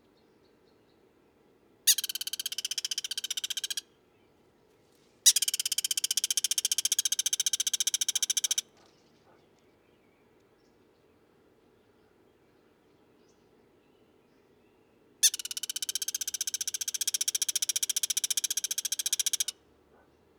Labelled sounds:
Crested Barbet (Trachyphonus vaillantii)
- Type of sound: song